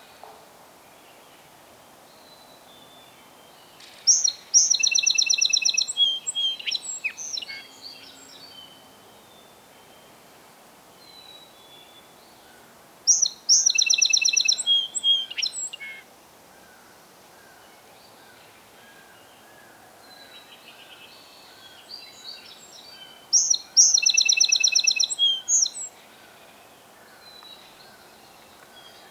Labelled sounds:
Song Sparrow (Melospiza melodia)
- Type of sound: song